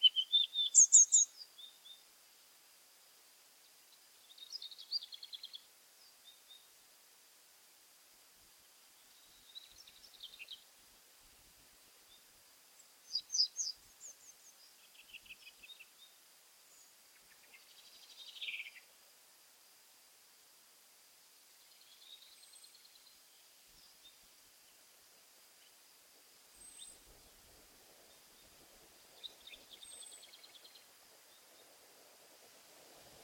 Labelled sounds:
Semicollared Flycatcher (Ficedula semitorquata)
- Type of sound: song